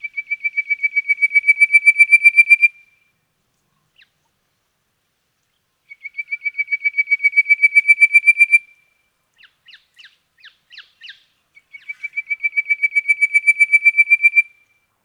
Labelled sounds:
Chestnut Quail-thrush (Cinclosoma castanotum)